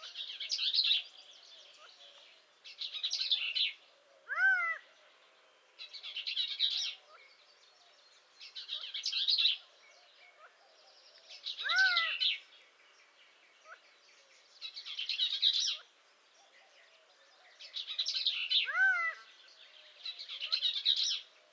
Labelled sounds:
Gambel's Quail (Callipepla gambelii)